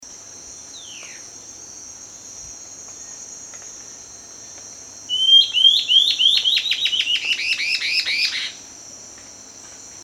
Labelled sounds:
White-cheeked Antbird (Gymnopithys leucaspis)
- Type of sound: call, song
- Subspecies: lateralis
- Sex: male
- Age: adult
- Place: Cirandeira Bela, Manacapuru, Amazonas, Brazil
- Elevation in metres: 20
- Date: 2020-07-02 06:30